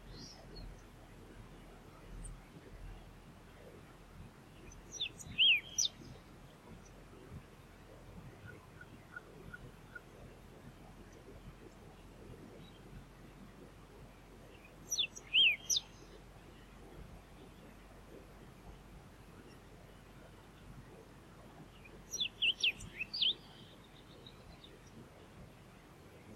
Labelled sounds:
Golden-billed Saltator (Saltator aurantiirostris)